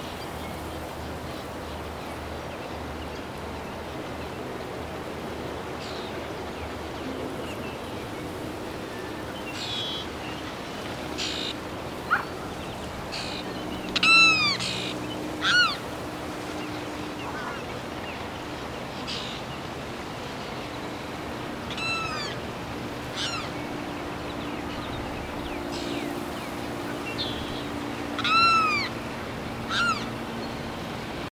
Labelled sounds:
Limpkin (Aramus guarauna)
- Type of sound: call